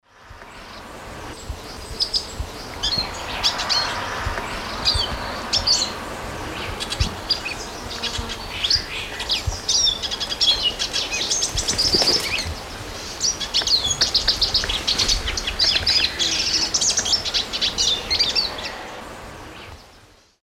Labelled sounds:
Saffron Siskin (Spinus siemiradzkii)
- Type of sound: song
- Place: Loja: N of El Empalme, Ecuador
- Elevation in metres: 1150